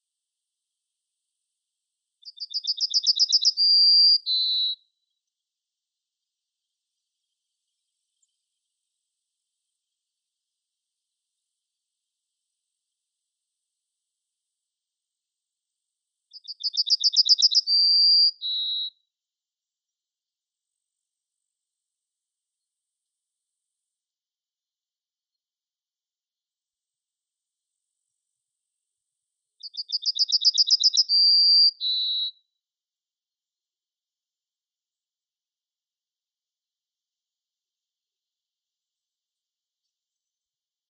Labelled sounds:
Yellowhammer (Emberiza citrinella)
- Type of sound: song